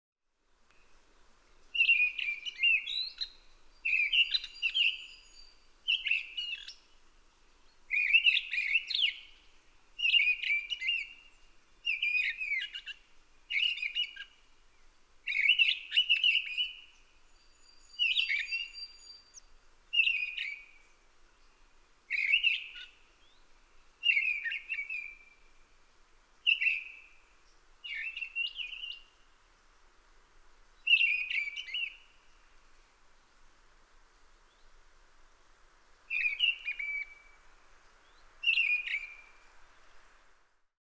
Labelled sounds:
Mistle Thrush (Turdus viscivorus)
- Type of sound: song
- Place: Wanne, Liége, Belgium
- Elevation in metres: 460
- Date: 2021-02-19 09:30